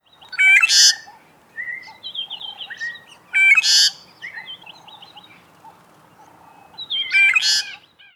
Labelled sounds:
Fork-tailed Drongo (Dicrurus adsimilis)
- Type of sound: call
- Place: Rustenburg, Bojanala, North West, South Africa
- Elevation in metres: 1300
- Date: 2019-04-25 08:00